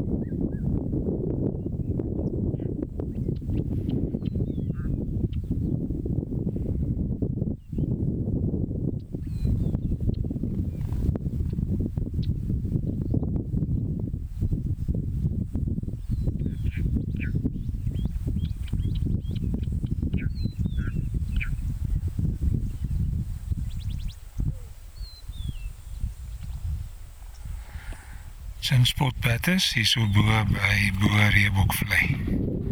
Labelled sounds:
Chinspot Batis (Batis molitor)
- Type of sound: call